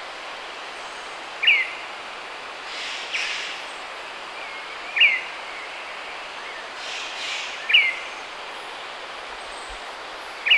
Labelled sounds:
Grey-breasted Wood Wren (Henicorhina leucophrys)